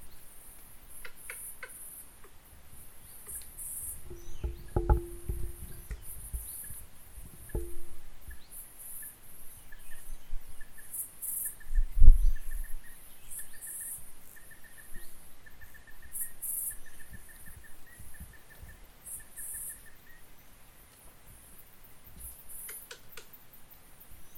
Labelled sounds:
Andean Motmot (Momotus aequatorialis)